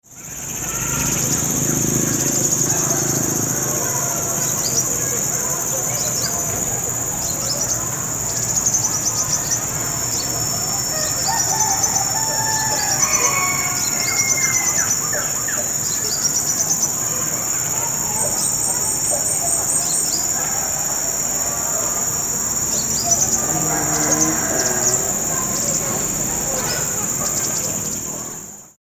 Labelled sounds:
Crimson Sunbird (Aethopyga siparaja)
- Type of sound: alarm/scalding
- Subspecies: siparaja
- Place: Purukcahu, Central Kalimantan, Borneo, Indonesia
- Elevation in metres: 100
- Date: 2012-09-20 09:40
- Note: 2-3 individuals scalding a juv Plaintive Cuckoo that was perched below, possibly also single Brown-throated Sunbird